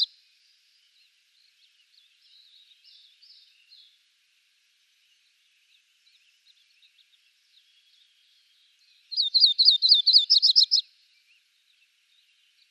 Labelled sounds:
Audubon's Warbler (Setophaga auduboni)
- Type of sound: song